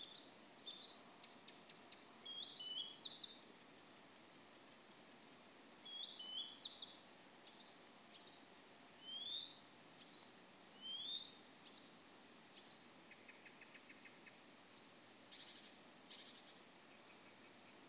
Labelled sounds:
Blyth's Reed Warbler (Acrocephalus dumetorum)
- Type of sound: song